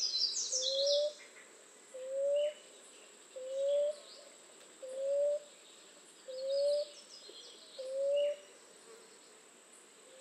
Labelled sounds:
Common Ground Dove (Columbina passerina)
- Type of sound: song